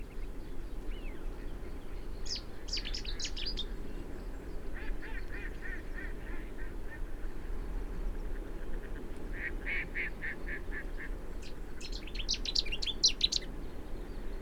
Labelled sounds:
Cetti's Warbler (Cettia cetti)
- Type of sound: song
- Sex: male
- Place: Suffolk Coastal District, Suffolk, England, United Kingdom
- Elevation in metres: 0
- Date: 2012-09-09 07:10
- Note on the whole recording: Cetti's warbler song ... not filtered ... parabolic